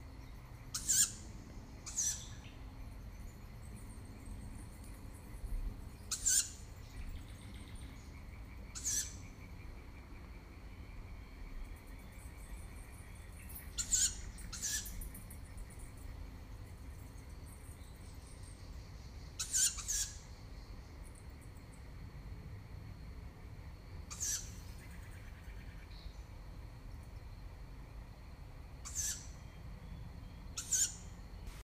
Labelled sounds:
Tawny Owl (Strix aluco)
- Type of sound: begging call
- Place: Ilidža, Kanton Sarajevo, Federacija Bosne i Hercegovine, Bosnia Herzegovina
- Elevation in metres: 500
- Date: 2017-05-27 22:30
- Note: Recording was not modified at all. Two young birds seen together (one next to another) on the tree branch. Same call could be heard from the surrounding trees but birds were hidden. Even I personally saw the bird (look like Eurasian scops owl with visible eyes iris) professional's opinion this is Strix aluco (it is known that Strix aluco has completely dark eyes)!